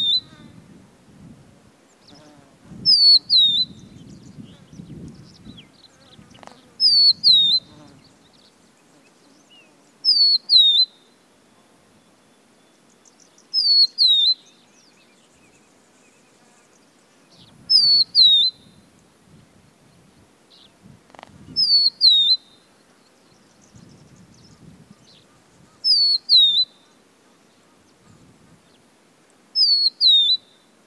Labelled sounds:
Rufous-naped Lark (Mirafra africana)
- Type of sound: call